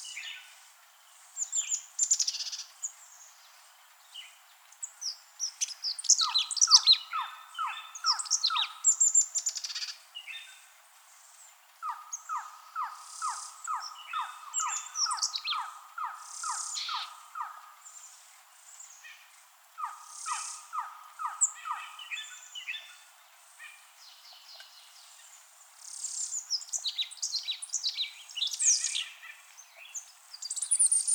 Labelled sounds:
Mexican Chickadee (Poecile sclateri)
- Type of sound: call